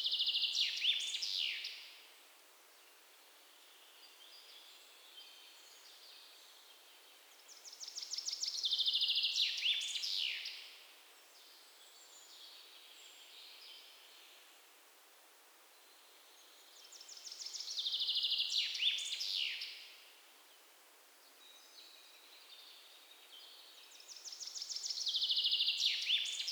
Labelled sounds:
Common Chaffinch (Fringilla coelebs)
- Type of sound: song